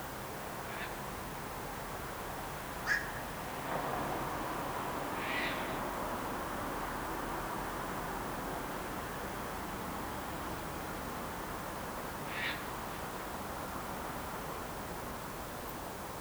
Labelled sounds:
Purple Heron (Ardea purpurea)
- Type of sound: nocturnal flight call
- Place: Arles centre - Elie Giraud, France
- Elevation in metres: 10
- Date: 2023-08-19 23:00